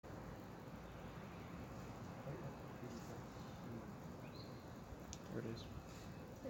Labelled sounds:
Great Crested Flycatcher (Myiarchus crinitus)
- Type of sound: call
- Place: Mahtomedi, Washington County, Minnesota, United States
- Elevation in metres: 300
- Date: 2019-06-06 19:00
- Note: Bird calling from the top of a Bur Oak tree. Warm and sunny, with little cloud cover. Adult bird of unknown sex. From my experience, this is a very atypical vocalization for this species